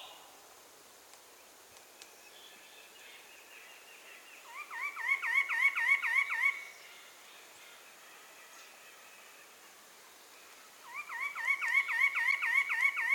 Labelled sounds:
White-breasted Nuthatch (Sitta carolinensis)
- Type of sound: song